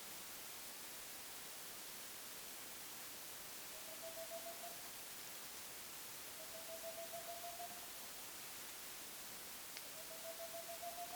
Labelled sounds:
Boreal Owl (Aegolius funereus)